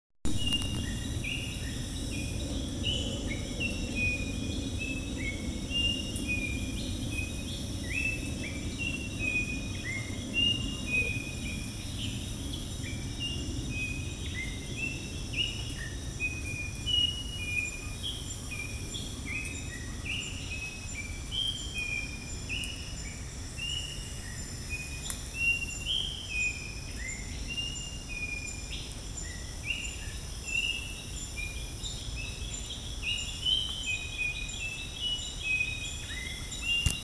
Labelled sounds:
Grey-breasted Babbler (Malacopteron albogulare)
- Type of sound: song
- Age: adult
- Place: Panti Bird Sanctuary, Johor, Malaysia
- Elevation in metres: 10
- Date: 2022-07-02 08:00